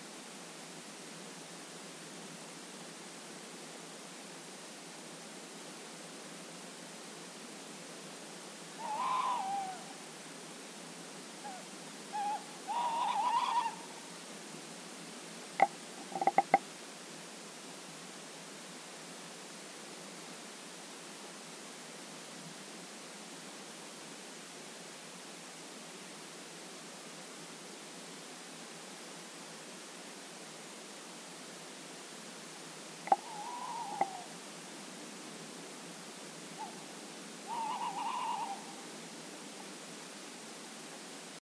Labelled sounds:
Tawny Owl (Strix aluco)
- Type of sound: song